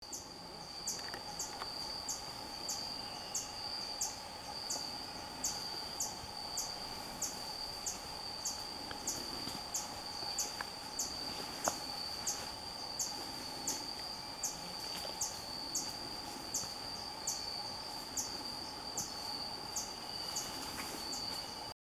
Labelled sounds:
Santa Marta Blossomcrown (Anthocephala floriceps)
- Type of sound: call
- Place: above RNA El Dorado, Sierra de Santa Marta, Magdalena, Colombia
- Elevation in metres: 2600
- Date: 2014-05-14 09:30